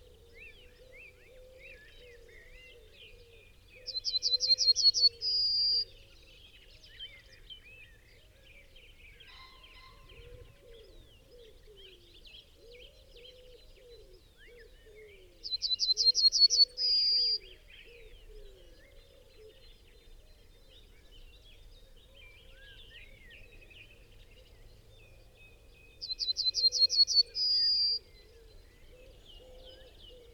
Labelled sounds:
Yellowhammer (Emberiza citrinella)
- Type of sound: song